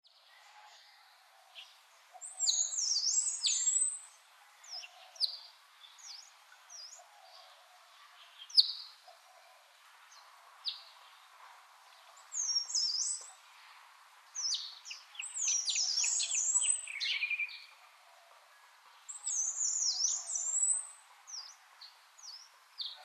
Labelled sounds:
Yellow-browed Warbler (Phylloscopus inornatus)
- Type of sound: call, song
- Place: Tianlin Community, Shanghai, China
- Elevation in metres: 10
- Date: 2022-04-24 09:00